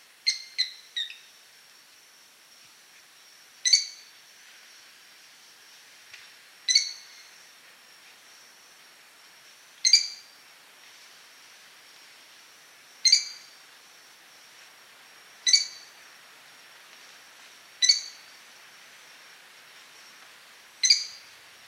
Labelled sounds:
White-bellied Tody-Tyrant (Hemitriccus griseipectus)